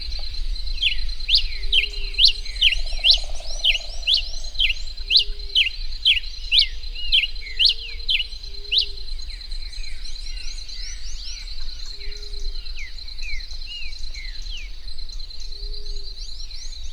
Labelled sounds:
Ruby-crowned Tanager (Tachyphonus coronatus)
- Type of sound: song
- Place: Bandeira, Minas Gerais, Brazil
- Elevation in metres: 400
- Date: 2016-09-21 05:30